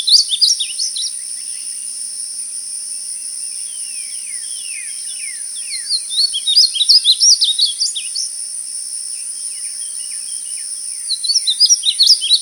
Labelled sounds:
Painted Bunting (Passerina ciris)
- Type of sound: song